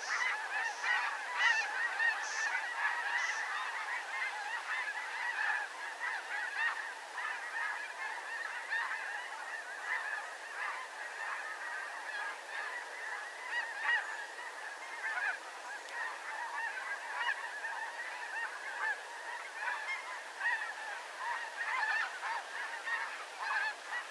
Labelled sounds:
Snow Goose (Anser caerulescens)
- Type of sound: call